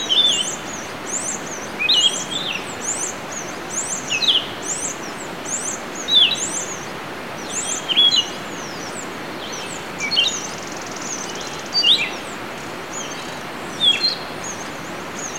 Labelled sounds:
Andean Solitaire (Myadestes ralloides)
- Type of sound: song